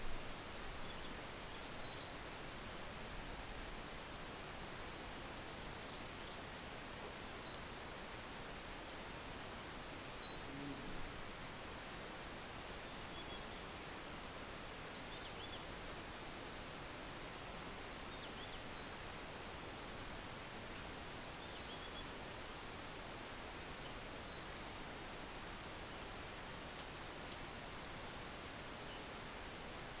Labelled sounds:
Small Niltava (Niltava macgrigoriae)
- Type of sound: song
- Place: Wangdue Phodrang, Bhutan
- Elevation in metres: 1300
- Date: 2017-03-31 10:00
- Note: This recording came from a Static-Sensor placed at a site near Ada Lake, Lomtshokha, Tsirang, Bhutan (precise co-ords currently unavailable) Not Filtered Time of day may be GMT Small Niltava?